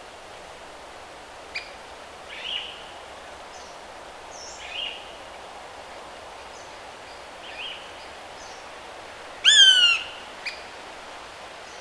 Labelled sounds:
Lesser Yellownape (Picus chlorolophus)
- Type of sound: call